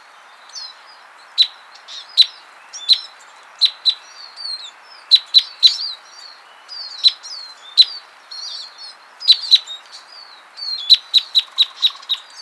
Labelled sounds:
Red Crossbill (Loxia curvirostra)
- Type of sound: flight call